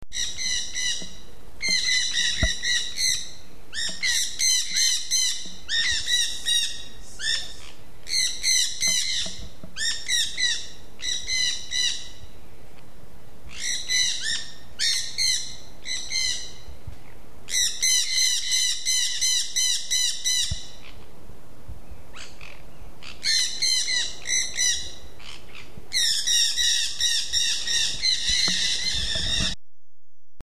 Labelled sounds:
Golden-capped Parakeet (Aratinga auricapillus)
- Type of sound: call
- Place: Parque Estadual Mata dos Godoy, Londrina, Parana, Brazil
- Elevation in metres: 600
- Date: 2010-08-06 8:53